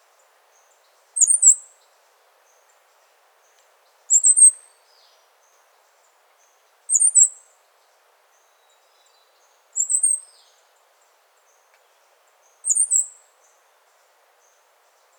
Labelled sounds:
Wrenthrush (Zeledonia coronata)
- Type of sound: song